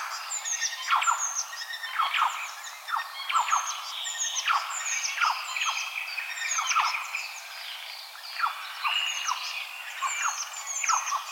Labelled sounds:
Eurasian Jay (Garrulus glandarius)
- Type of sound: spring calls